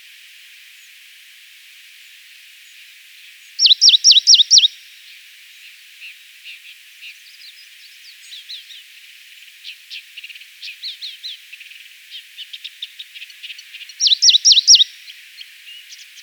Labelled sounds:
Dusky Warbler (Phylloscopus fuscatus)
- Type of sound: song